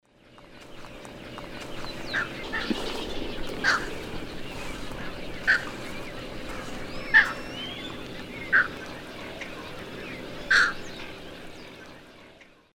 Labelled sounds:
Yellow-crowned Night Heron (Nyctanassa violacea)
- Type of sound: call
- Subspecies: caliginis
- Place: El Oro: Isla Jambelí, Ecuador
- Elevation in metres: 0